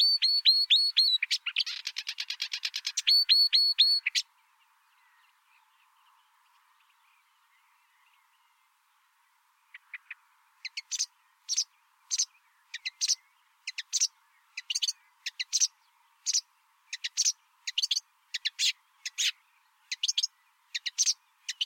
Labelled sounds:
Marsh Warbler (Acrocephalus palustris)
- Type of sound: song